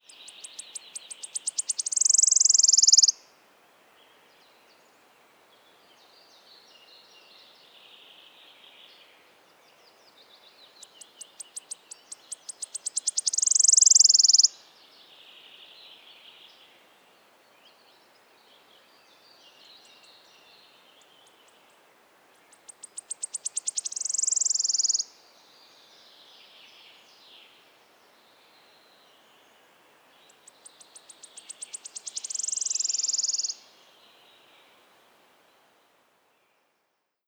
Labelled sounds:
Wood Warbler (Phylloscopus sibilatrix)
- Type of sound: song
- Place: Aesoo, Tori Parish, Pärnu County, Estonia
- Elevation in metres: 40
- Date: 2022-05-23 06:30